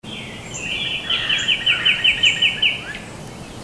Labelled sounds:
Northern Cardinal (Cardinalis cardinalis)
- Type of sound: song
- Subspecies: cardinalis
- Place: Knoxville, Tennessee, United States
- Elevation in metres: 100
- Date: 2010-05-15